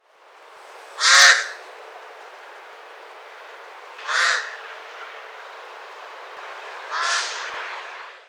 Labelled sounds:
Pied Crow (Corvus albus)
- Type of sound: call
- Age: adult
- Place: Leeuwarden, Franklinstraat (near Leeuwarden), Leeuwarden, Friesland, Netherlands
- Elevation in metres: 0
- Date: 2020-01-02 10:30
- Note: First record for the Netherlands, if accepted of course. This bird is in the Netherlands since 22 of May, came over from the UK. For now it's in Leeuwarden since a few months